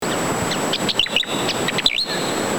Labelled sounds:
Striated Grassbird (Megalurus palustris)
- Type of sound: call
- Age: adult
- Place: Mohnyin (near Mamon-Ywakyet), Mohnyin, Kachin, Myanmar
- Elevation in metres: 170
- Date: 2019-01-14 10:00